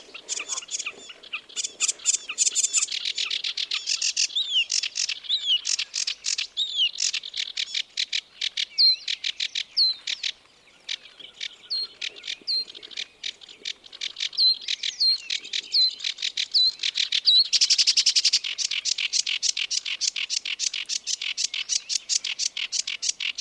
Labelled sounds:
Sedge Warbler (Acrocephalus schoenobaenus)
- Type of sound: song
- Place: Mörkö, Södermanland, Sweden
- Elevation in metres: 0
- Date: 2016-05-18 07:00